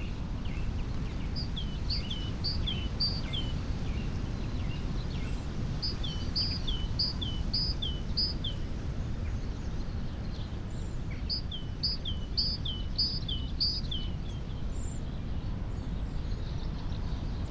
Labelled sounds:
Great Tit (Parus major)